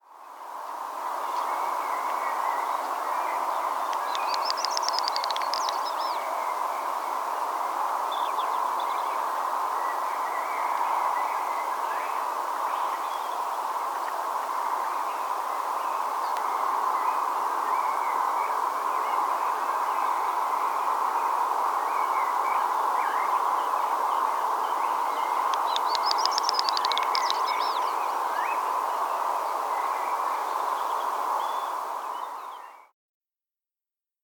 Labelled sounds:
Great Snipe (Gallinago media)
- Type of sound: song
- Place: Jakobsberg, Järfälla Municipality, Stockholms län, Sweden
- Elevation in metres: 10
- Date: 2020-05-13 21:00
- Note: Passage bird displying in damp meadow at 30 M Kärret